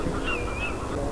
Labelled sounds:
Grey Plover (Pluvialis squatarola)
- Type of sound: flight call
- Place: Kerkwerve, Schouwen-Duiveland, Zeeland, Netherlands
- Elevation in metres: 0
- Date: 2015-12-28 15:00
- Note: Telinga Pro5